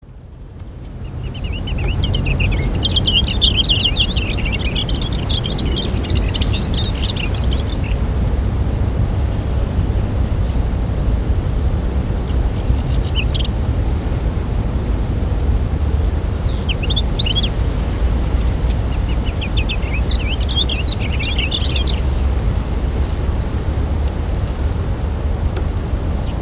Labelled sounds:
Booted Warbler (Iduna caligata)
- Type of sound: song
- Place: Cheboksarskiy Rayon, Chuvashia, Russian Federation
- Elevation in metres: 140
- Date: 2018-06-18 11:00